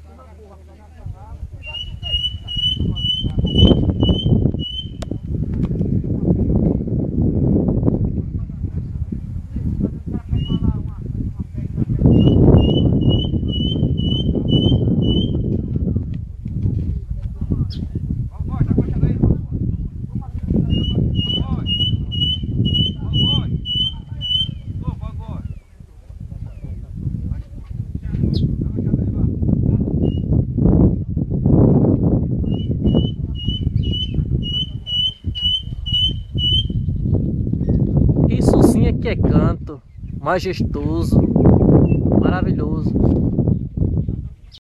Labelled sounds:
Striped Cuckoo (Tapera naevia)
- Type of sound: song